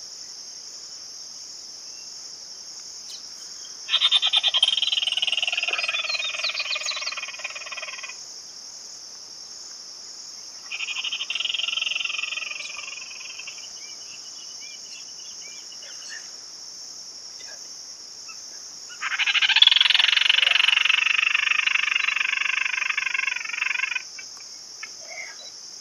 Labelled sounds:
Grey-breasted Crake (Laterallus exilis)
- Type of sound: song